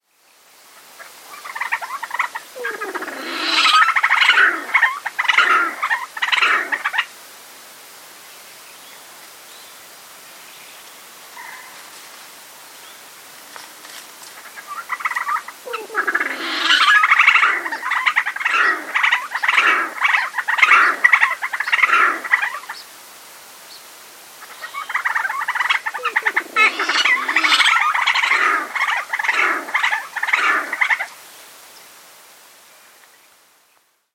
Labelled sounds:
Black Crake (Zapornia flavirostra)
- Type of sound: call, duet
- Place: Port Alfred, Eastern Cape, South Africa
- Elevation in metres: 0
- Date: 2017-05-13 11:13